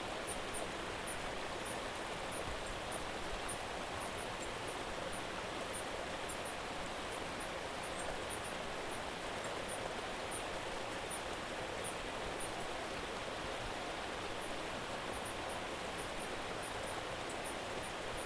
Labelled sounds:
Pale-naped Brushfinch (Atlapetes pallidinucha)